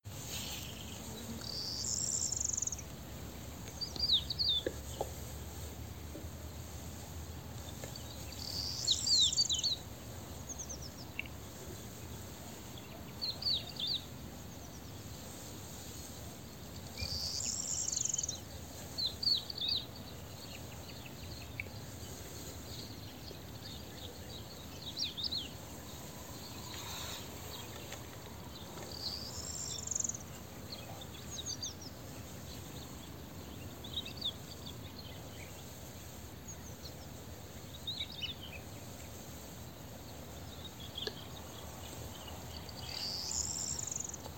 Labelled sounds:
Crested Lark (Galerida cristata)
- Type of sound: song
- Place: Cuenca Alta del Manzanares (near Colmenar Viejo), Madrid, Comunidad de Madrid, Spain
- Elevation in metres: 1000
- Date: 2020-05-04 8:57
- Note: Grabado en amplias praderas de pasto. Grabación amplificada